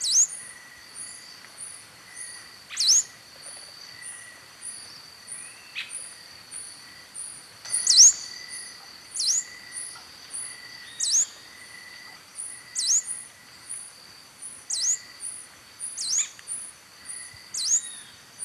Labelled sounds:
Swallow-tailed Hummingbird (Eupetomena macroura)
- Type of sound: dawn song